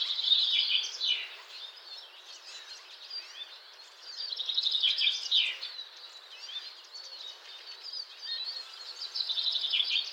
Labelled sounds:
Eurasian Siskin (Spinus spinus)